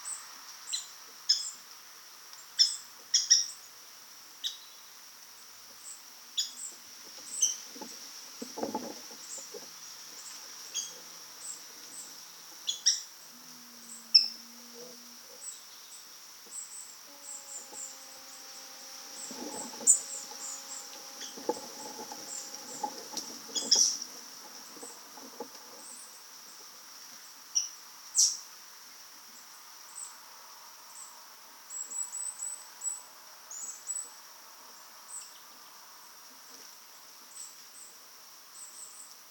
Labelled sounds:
Water Rail (Rallus aquaticus)